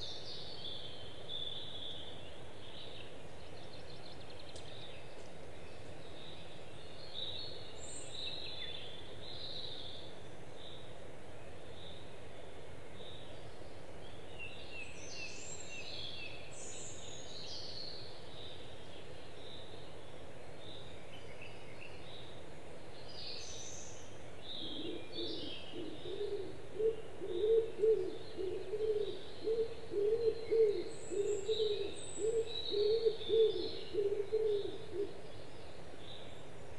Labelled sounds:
Common Wood Pigeon (Columba palumbus)
- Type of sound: song